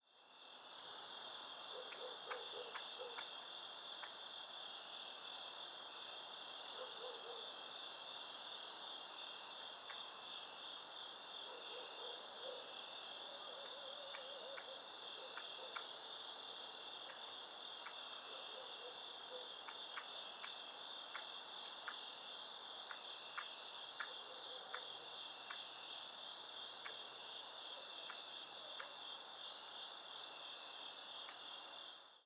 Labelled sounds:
European Nightjar (Caprimulgus europaeus)
- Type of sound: nocturnal flight call
- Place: Sakhalvasho, Adjara, Georgia
- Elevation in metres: 340
- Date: 2021-09-10 01:00